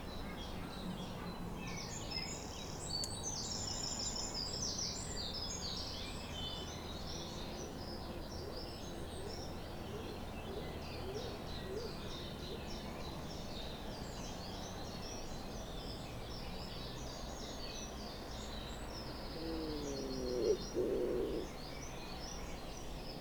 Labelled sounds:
Common Wood Pigeon (Columba palumbus)
- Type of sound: call